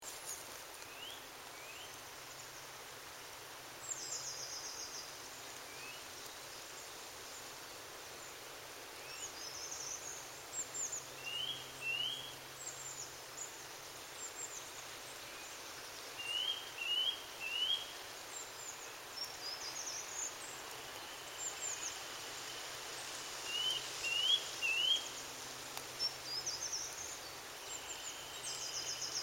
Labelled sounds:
Eurasian Nuthatch (Sitta europaea)
- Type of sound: call
- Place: Le Teich, Gironde, Aquitaine, France
- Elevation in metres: 10